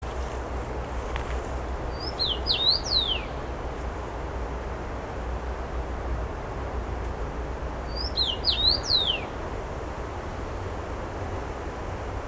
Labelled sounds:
Common Rosefinch (Carpodacus erythrinus)
- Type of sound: song
- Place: Botanicheskiy sad (near Cheboksary), Gorod Cheboksary, Chuvashia Republic, Russian Federation
- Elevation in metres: 180
- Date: 2019-06-26 07:00